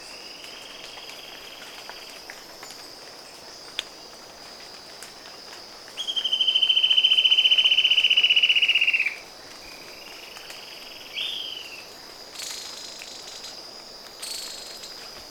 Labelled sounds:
White-browed Antbird (Myrmoborus leucophrys)